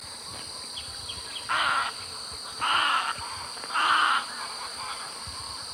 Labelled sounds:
Snowy Egret (Egretta thula)
- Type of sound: call
- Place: Pantanal, Pixaim area, Mato Grosso, Brazil
- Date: 2005-08-01 08:15
- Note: ID certainty 100%. (Archiv. tape 379 side A track 31 seq. B)